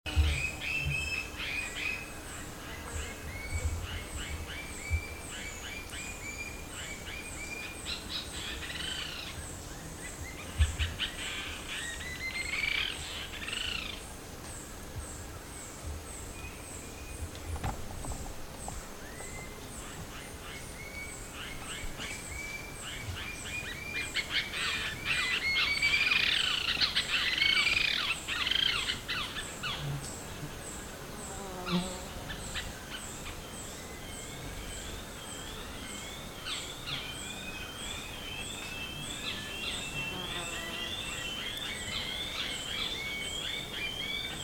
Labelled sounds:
Bronzy Jacamar (Galbula leucogastra)
- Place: PNN Chiribiquete, cunaré- Amú, Colombia
- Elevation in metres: 350
- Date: 2001-01-02